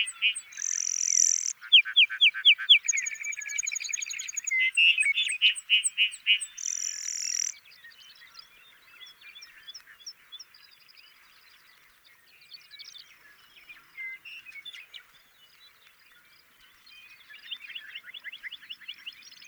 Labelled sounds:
Lark Bunting (Calamospiza melanocorys)
- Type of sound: song